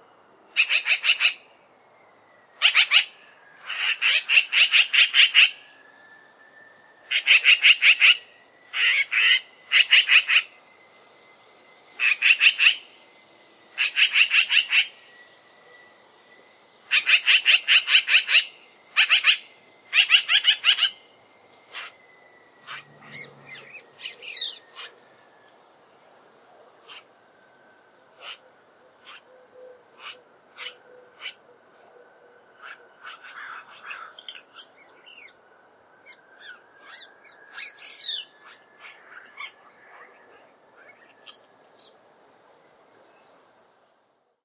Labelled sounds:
Black-billed Magpie (Pica hudsonia)
- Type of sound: call